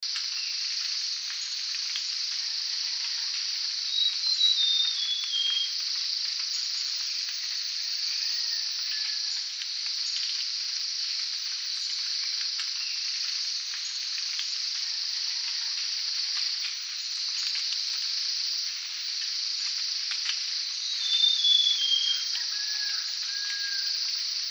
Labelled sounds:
Little Slaty Flycatcher (Ficedula basilanica)
- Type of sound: song
- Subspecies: samarensis
- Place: Trail to plateau, Samar National Park HQ, Eastern Visayas, Philippines
- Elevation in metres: 260
- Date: 2020-02-23 07:31